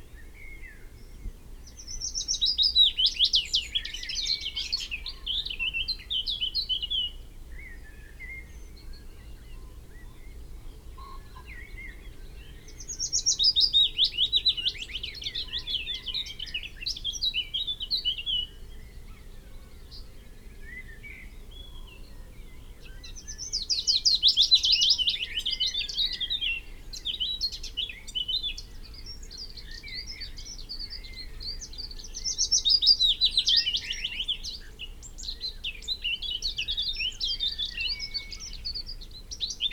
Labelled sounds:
Willow Warbler (Phylloscopus trochilus)
- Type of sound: song